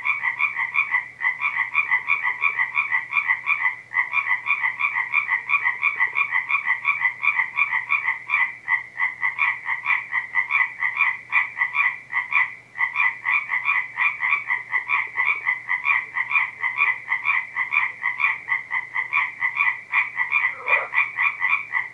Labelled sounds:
Hyla intermedia
- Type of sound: advertisement call